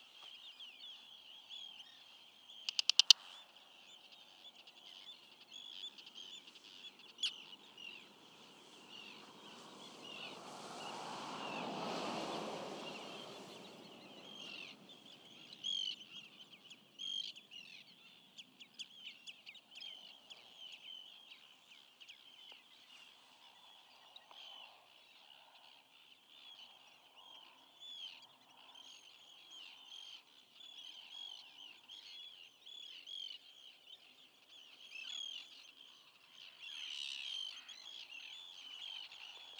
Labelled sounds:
Arctic Tern (Sterna paradisaea)